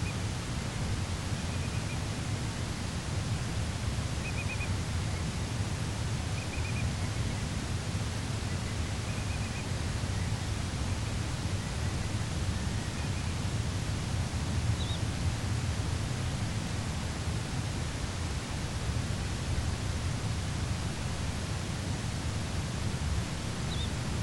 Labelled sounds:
Eurasian Whimbrel (Numenius phaeopus)
- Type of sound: nocturnal flight call